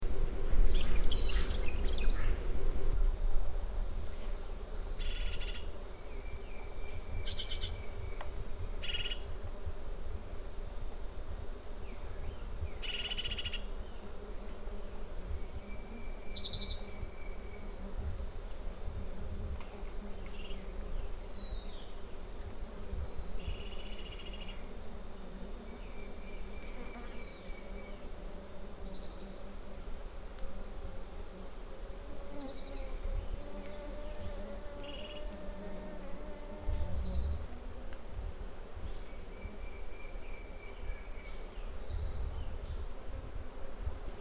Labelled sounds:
Green-chinned Euphonia (Euphonia chalybea)
- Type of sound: song
- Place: Forestal Belga (Cruce Caballero), San Pedro, Misiones, Argentina
- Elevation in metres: 420
- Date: 2019-10-17 10:00